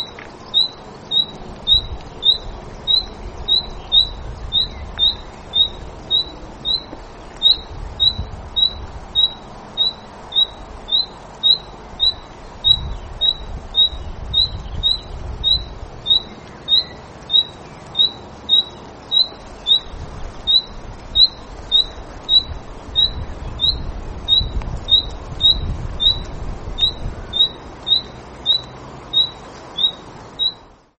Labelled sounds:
Common Nightingale (Luscinia megarhynchos)
- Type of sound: call